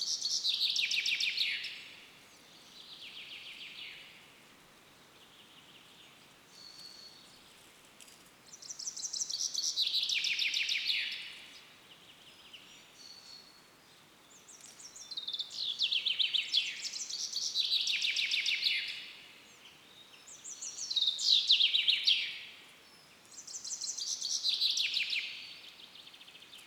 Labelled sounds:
Common Chaffinch (Fringilla coelebs)
- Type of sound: song